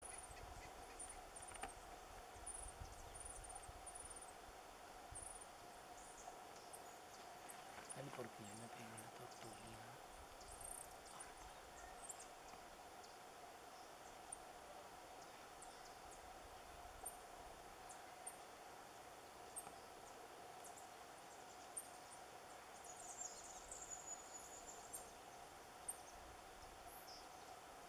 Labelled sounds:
Buff-tailed Coronet (Boissonneaua flavescens)
- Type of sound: call
- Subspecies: flavescens
- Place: Murillo, Tolima, Colombia
- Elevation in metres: 2800
- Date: 2013-11-29 08:00